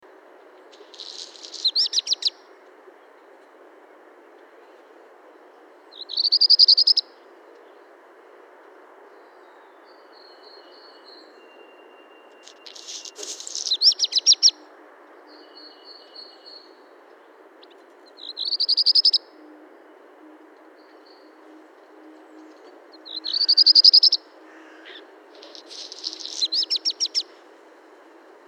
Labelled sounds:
Black Redstart (Phoenicurus ochruros)
- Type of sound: Song but also "nuptial subsong", with a lot of mimicries !!
- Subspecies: gibraltariensis
- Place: Savigny-sur-Orge, Essonne, Île-de-France, France
- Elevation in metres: 50
- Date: 2016-04-06 11:30
- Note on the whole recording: The female was not so far. That's the reason why the male utters classical song BUT ALSO a lot of "nuptial subsong" which contains a lot of mimicries of other bird species. See this subsong in the second half of the recording ( but also a little in the first half)